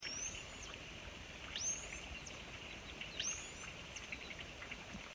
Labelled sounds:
Hawaiian Hawk (Buteo solitarius)
- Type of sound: begging call
- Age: juvenile
- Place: Island of Hawai'i (near Hilo), Hawaii County, Hawaii, United States
- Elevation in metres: 1700
- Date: 2020-11-18 15:30
- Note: Juvenile begging from the fence in the rain, very unafraid bird, completely ignored the work truck. Recording taken from ~5m away, bird at fence height